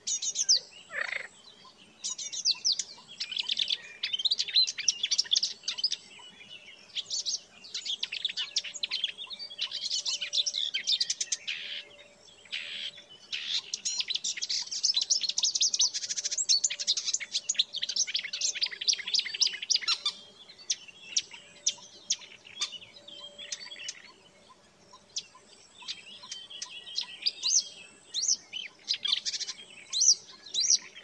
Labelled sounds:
Marsh Warbler (Acrocephalus palustris)